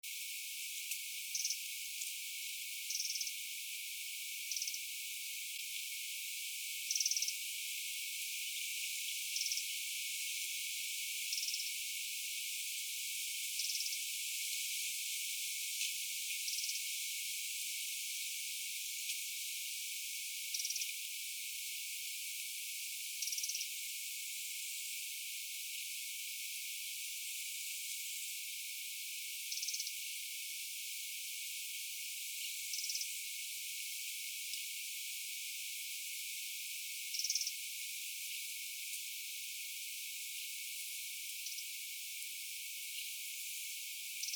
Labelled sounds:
Red-breasted Flycatcher (Ficedula parva)
- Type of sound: call
- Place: Stemasy, Alatyrsky District, Chuvash Republic, Russian Federation
- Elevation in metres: 100
- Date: 2014-07-26 17:00